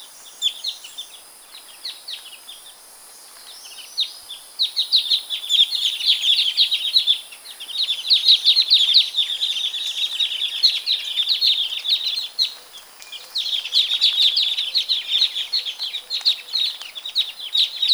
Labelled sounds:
Guadalcanal White-eye (Zosterops oblitus)
- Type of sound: call